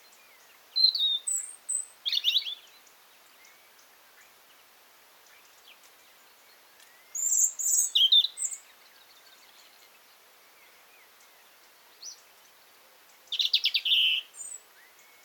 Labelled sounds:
European Robin (Erithacus rubecula)